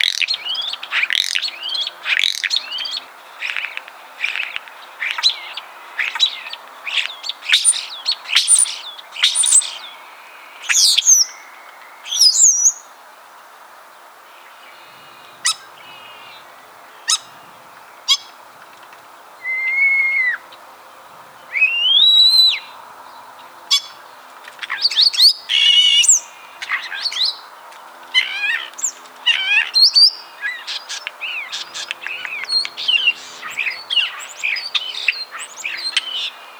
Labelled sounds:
Common Starling (Sturnus vulgaris)
- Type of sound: song
- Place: Lafayette, Boulder, Colorado, United States
- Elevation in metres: 1600
- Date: 2016-03-12 08:46
- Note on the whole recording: The unbelievably protean utterances of a Common Starling. I missed the first part of the song, with excellent imitations of Black-capped Chickadee and Great Horned Owl. In this cut, you can hear imitations of Swainson's Hawk, Red-tailed Hawk, Sora, Solitary Sandpiper, RIng-billed Gull, Northern Flicker, American Robin, and others